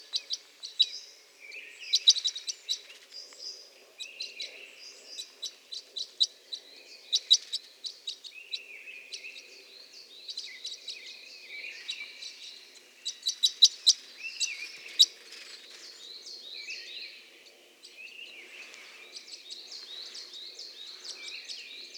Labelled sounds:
Red Crossbill (Loxia curvirostra)
- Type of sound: flight call
- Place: Bellefontaine, Jura, Bourgogne-Franche-Comté, France
- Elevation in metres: 1300
- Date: 2021-04-19 06:30